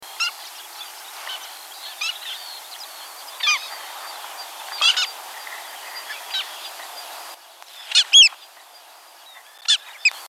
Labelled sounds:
Saunders's Gull (Chroicocephalus saundersi)
- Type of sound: flight call
- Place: Yangkou mudflats, Nantong Shi, Jiangsu Sheng, China
- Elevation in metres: 0
- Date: 2016-05-05 12:57